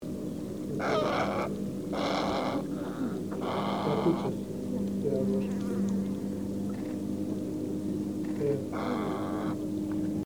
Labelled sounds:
Western Reef Heron (Egretta gularis)
- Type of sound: call
- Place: Barr al Hikman, Oman
- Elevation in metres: 0
- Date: 2018-11-12 01:00